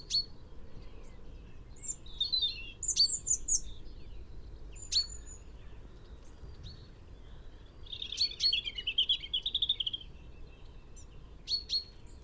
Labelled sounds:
European Robin (Erithacus rubecula)
- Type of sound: song
- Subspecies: melophilus
- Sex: male
- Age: adult
- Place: Ryedale District (near West Lutton), North Yorkshire, England, United Kingdom
- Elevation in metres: 80
- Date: 2023-03-21 05:47